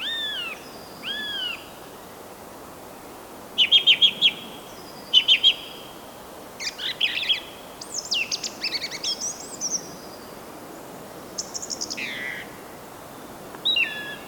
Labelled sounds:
Song Thrush (Turdus philomelos)
- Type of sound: song